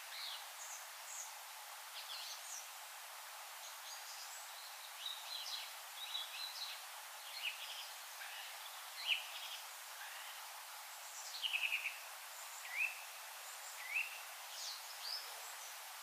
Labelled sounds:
Song Thrush (Turdus philomelos)